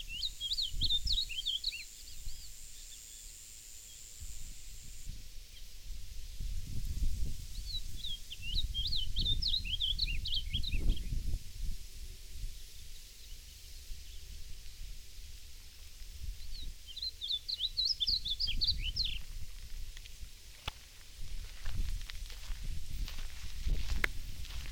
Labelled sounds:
Blue Grosbeak (Passerina caerulea)
- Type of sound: song